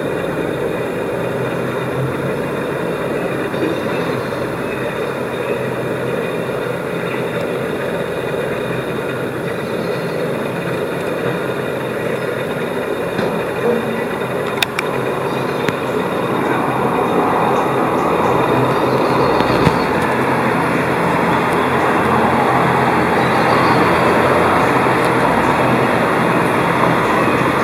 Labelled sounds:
Crested Honey Buzzard (Pernis ptilorhynchus)
- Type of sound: song